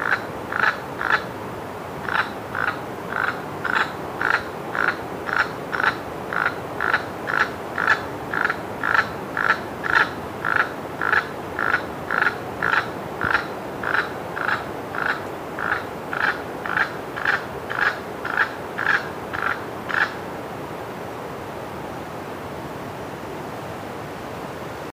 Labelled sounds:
Yellow-browed Toucanet (Aulacorhynchus huallagae)
- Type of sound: song